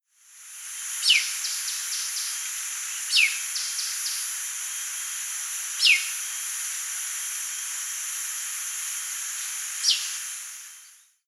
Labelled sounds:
Lesser Green Leafbird (Chloropsis cyanopogon)
- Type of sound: call
- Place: nr. Lesan Protection Forest, Kabupaten Berau, Kalimantan Timur, Indonesia
- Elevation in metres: 90
- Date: 2019-07-17 15:00